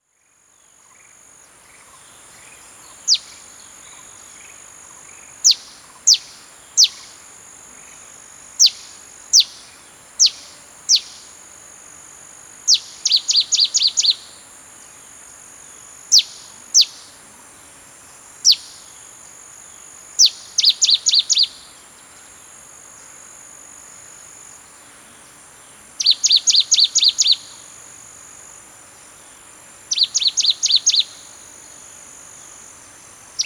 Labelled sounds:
Rufescent Prinia (Prinia rufescens)
- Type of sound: call, song
- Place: Jeriau Waterfall, Fraser's Hill, Pahang, Malaysia
- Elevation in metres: 1100
- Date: 2023-08-21 09:00